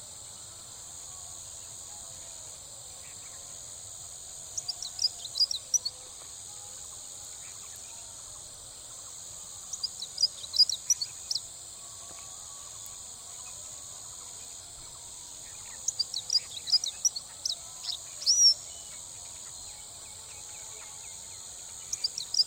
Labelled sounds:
Bengal Bush Lark (Mirafra assamica)
- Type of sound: song